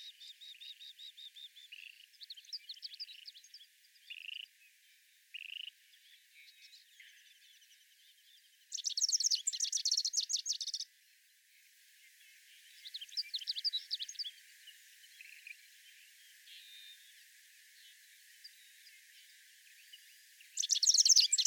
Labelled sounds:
Rufous-crowned Sparrow (Aimophila ruficeps)
- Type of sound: song